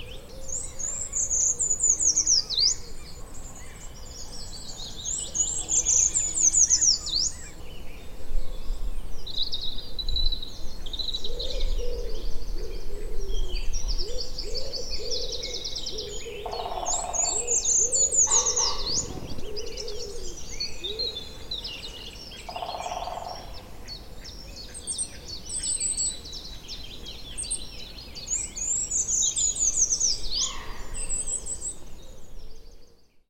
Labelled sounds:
Eurasian Treecreeper (Certhia familiaris)
- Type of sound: song